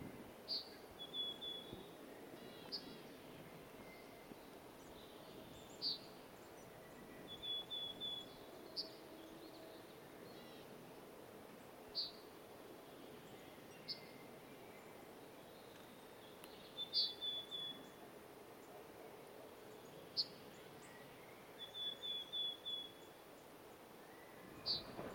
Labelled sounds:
Willow Tit (Poecile montanus)
- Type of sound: call
- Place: Gmina Krzeszowice (near Psary), chrzanowski, małopolskie, Poland
- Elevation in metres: 420
- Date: 2022-04-09 17:30